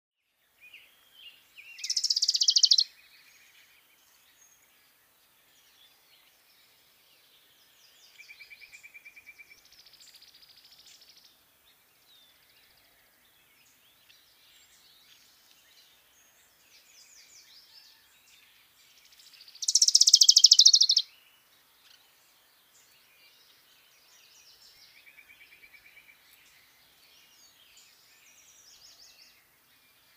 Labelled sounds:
Orange-crowned Warbler (Leiothlypis celata)
- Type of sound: song
- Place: Bird and Butterfly Garden, Tijuana River Valley Regional Park, San Diego Co, California, United States
- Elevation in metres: 10
- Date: 2020-05-22 08:06